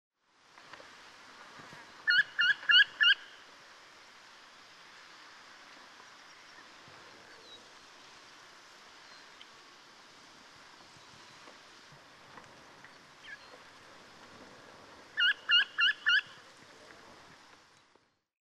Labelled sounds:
Red-throated Wryneck (Jynx ruficollis)
- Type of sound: call
- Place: Plains north of Lumwana, North-Western province, Zambia
- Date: 2019-09-17 12:00